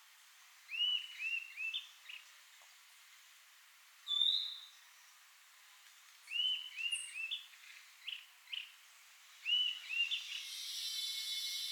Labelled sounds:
Yungas Tyrannulet (Phyllomyias weedeni)